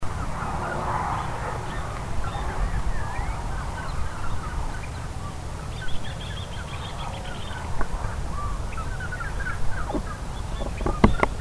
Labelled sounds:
Black-legged Seriema (Chunga burmeisteri)
- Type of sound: song
- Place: Aeropuerto de la ciudad de Catamarca, Catamarca, Argentina
- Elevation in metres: 10
- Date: 2012-04-25